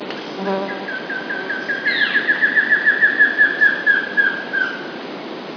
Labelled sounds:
Buff-throated Woodcreeper (Xiphorhynchus guttatus)
- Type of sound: song
- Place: Cocha Cashu Biological Station, Manu National Park, Peru
- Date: 2001-08-17
- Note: one burst of two. Habitat: Evergreen lowland forest, Flood plain forest. Ref: CC3A79